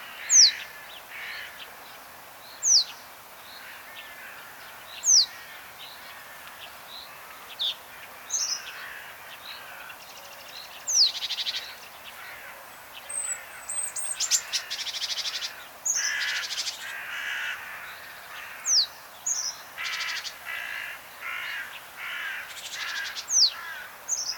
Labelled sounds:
Common Reed Bunting (Emberiza schoeniclus)
- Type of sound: call